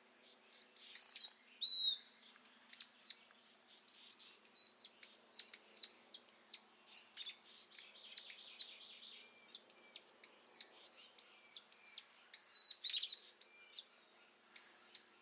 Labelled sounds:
Northern Beardless Tyrannulet (Camptostoma imberbe)